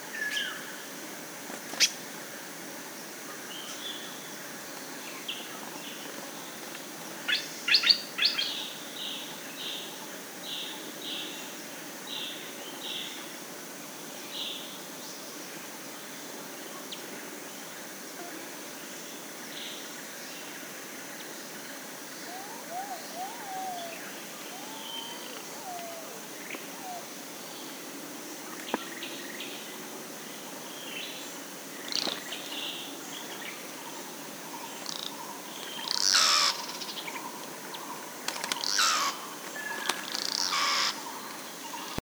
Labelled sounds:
Ashy-headed Green Pigeon (Treron phayrei)
- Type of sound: call